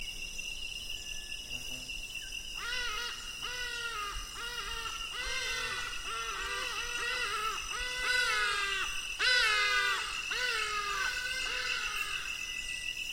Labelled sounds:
Hadada Ibis (Bostrychia hagedash)
- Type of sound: flight call
- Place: Parc National de la Forêt de Taï, Ivory Coast
- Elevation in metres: 130
- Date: 2015-03-03 08:00